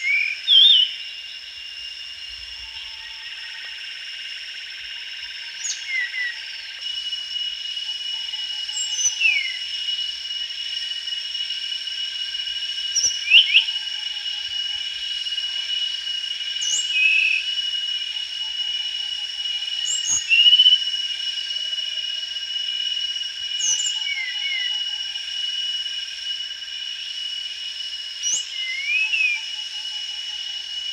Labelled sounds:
Sunda Blue Flycatcher (Cyornis caerulatus)
- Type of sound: song